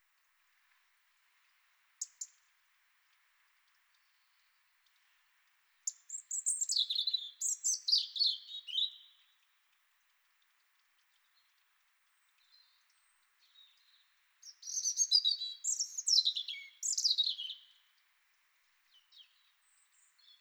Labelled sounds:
European Robin (Erithacus rubecula)
- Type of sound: song
- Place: Valle du gesvres entre pont de forges et Pont de la Verriere, La Chapelle-sur-Erdre, Loire-Atlantique, Pays de la Loire, France
- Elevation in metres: 10
- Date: 2024-01-05 18:03